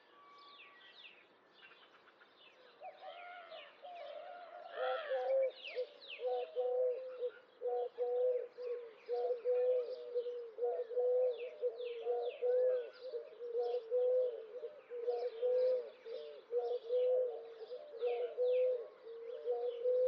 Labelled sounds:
Eurasian Collared Dove (Streptopelia decaocto)